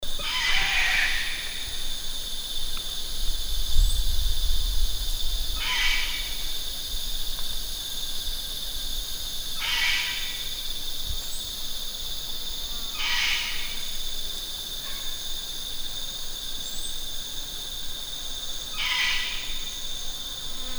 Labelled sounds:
Sulphur-crested Cockatoo (Cacatua galerita)
- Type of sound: call
- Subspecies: triton
- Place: Keki Lodge area, Madang Province, Papua New Guinea
- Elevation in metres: 850
- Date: 2015-07-29 14:43